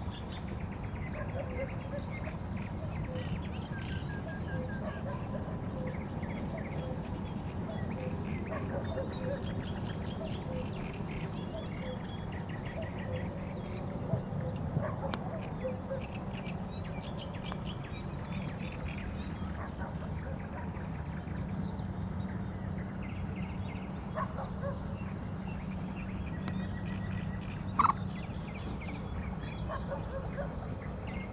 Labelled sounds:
Great Reed Warbler (Acrocephalus arundinaceus)
- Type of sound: song